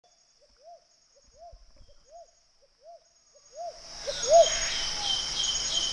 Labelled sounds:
Great Cuckoo-Dove (Reinwardtoena reinwardti)
- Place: Waigeo Selatan, Raja Ampat Regency, West Papua, Indonesia
- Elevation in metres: 20
- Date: 2022-10-19 12:30